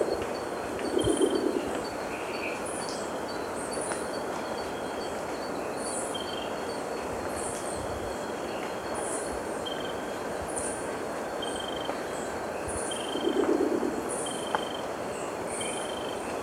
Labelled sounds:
Tawny-browed Owl (Pulsatrix koeniswaldiana)
- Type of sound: song